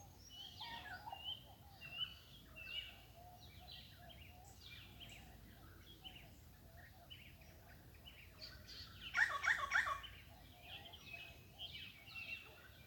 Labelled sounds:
Black Butcherbird (Melloria quoyi)
- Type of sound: song